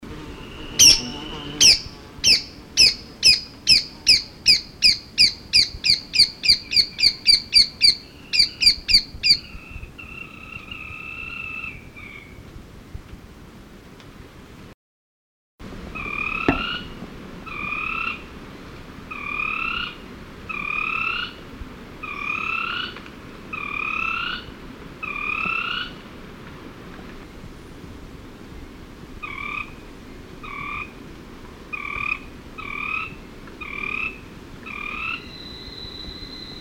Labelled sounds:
Spillmann's Tapaculo (Scytalopus spillmanni)
- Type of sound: song
- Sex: female
- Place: Napo: pass of Cord. de los Guacamayos, Ecuador
- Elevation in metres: 2300
- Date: 1991-12-18 07:02